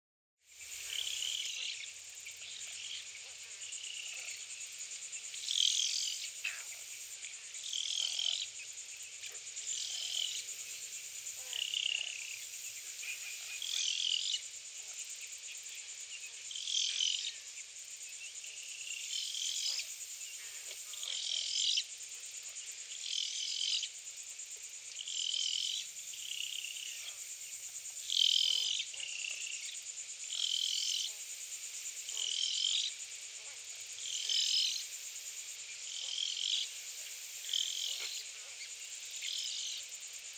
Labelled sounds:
American White Ibis (Eudocimus albus)
- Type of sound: begging call
- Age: juvenile
- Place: Viera Wetlands, Florida, United States
- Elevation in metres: 10
- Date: 2013-08-24 13:47
- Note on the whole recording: When I recorded this I wasn't positive what bird was making this call, but I noted many White Ibis on nesting island where this was recorded. Later I saw and recorded White Ibis making this call in flight: XC147506